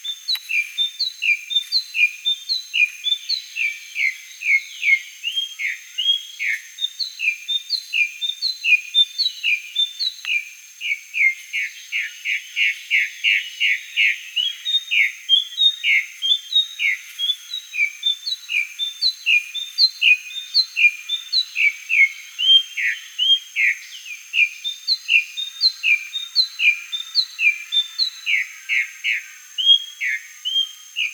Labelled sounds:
Rüppell's Robin-Chat (Cossypha semirufa)
- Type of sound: song
- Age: adult
- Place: East Shewa, Oromia, Ethiopia
- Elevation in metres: 1600
- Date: 2019-11-07 11:30
- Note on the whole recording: Song from single individual in dense foliage. I did not have a clear view of the bird in the foliage. I heard a similar song from a Robin Chat in this area earlier in the morning. Let me know if you have a different opinion